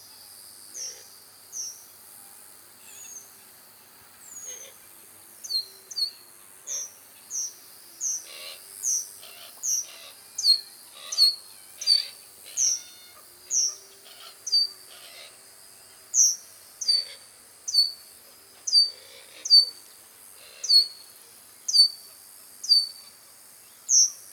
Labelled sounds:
Red-winged Blackbird (Agelaius phoeniceus)